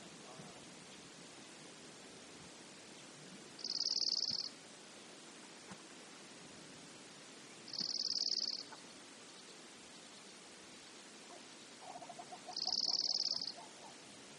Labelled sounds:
Dark-eyed Junco (Junco hyemalis)
- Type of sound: song